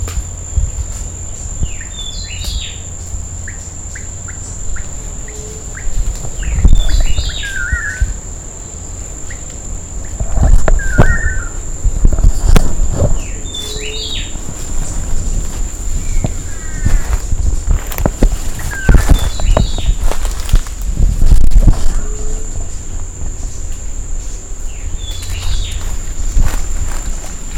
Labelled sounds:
Long-tailed Manakin (Chiroxiphia linearis)
- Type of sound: song